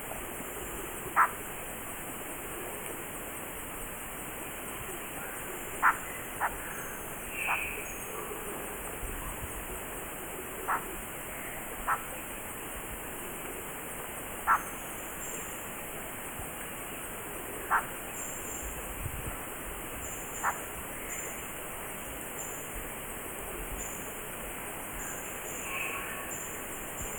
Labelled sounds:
Olive-flanked Ground Robin (Cossypha anomala)
- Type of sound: call